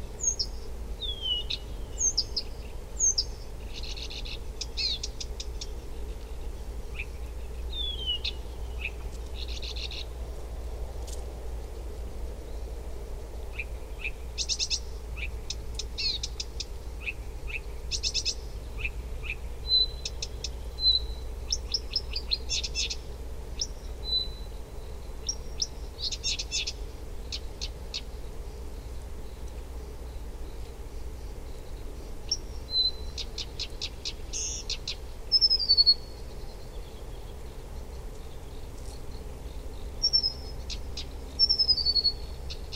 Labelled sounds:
Blyth's Reed Warbler (Acrocephalus dumetorum)